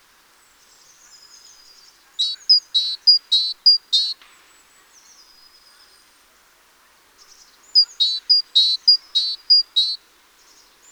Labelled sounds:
Great Tit (Parus major)
- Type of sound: song